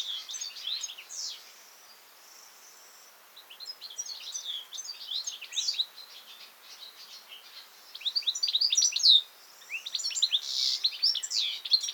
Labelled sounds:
European Goldfinch (Carduelis carduelis)
- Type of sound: song